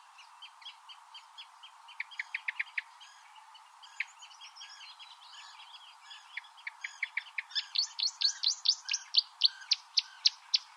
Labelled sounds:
Marsh Warbler (Acrocephalus palustris)
- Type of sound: song